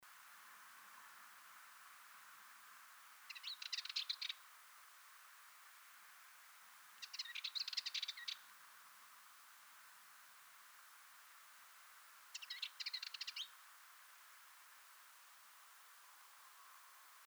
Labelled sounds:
Tristram's Warbler (Curruca deserticola)
- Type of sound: song
- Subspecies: maroccana
- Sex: male
- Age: adult
- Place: Taadadate, Province de Tinghir, Drâa-Tafilalet, Morocco
- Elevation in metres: 2000
- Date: 2022-12-06 17:51